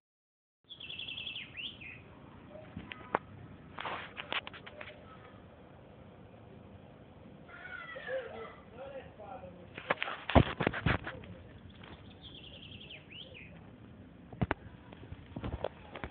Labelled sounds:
Common Chaffinch (Fringilla coelebs)
- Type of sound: song
- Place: Cilento and Vallo di Diano National Park (near Marina di Camerota), Salerno, Italia, Italy
- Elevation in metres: 30
- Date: 2014-07-18 17:00
- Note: Habitat:olive trees overlooking the sea